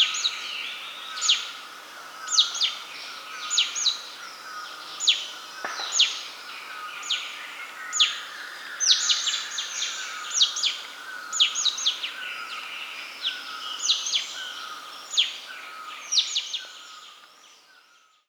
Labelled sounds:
Mountain Bulbul (Ixos mcclellandii)
- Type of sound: call